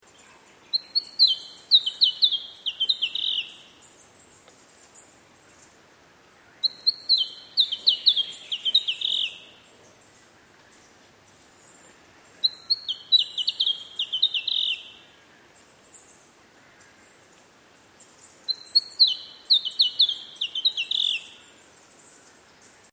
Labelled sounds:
Flame Robin (Petroica phoenicea)
- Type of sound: song
- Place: Sunny Corner, NSW, Australia
- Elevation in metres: 1203
- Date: 1996-11-19 11:11
- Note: song phrases from brown male